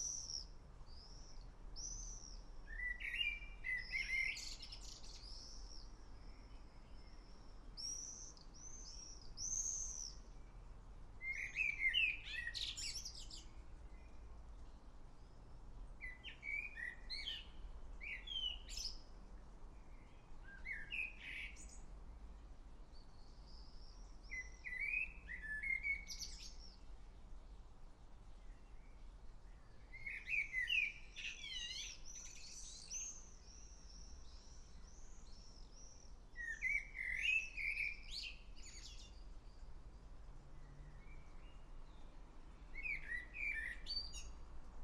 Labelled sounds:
Common Blackbird (Turdus merula)
- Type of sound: song